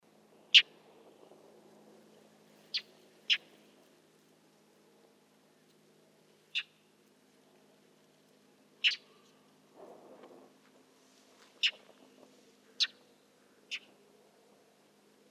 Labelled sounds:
Northern Mockingbird (Mimus polyglottos)
- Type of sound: call, scold
- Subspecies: polyglottos
- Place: State Line Road, Hidalgo County, New Mexico, United States
- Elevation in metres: 1200
- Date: 2015-05-26 06:42